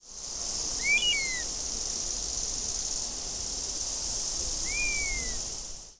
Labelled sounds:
European Honey Buzzard (Pernis apivorus)
- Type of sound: flight call
- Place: Le Vaulmier, Cantal, Auvergne-Rhône-Alpes, France
- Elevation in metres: 1200
- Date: 2020-09-05 13:10